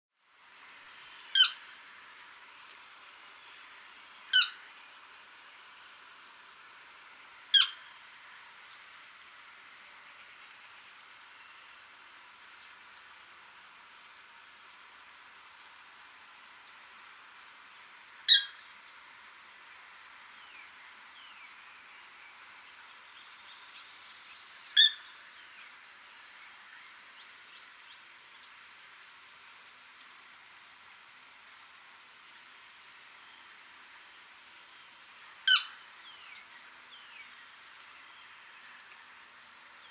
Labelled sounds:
Sora (Porzana carolina)
- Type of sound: call
- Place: Orlando Wetlands, Christmas, Orange County, Florida, United States
- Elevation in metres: 0
- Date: 2014-03-11 10:22
- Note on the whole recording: in marsh cattails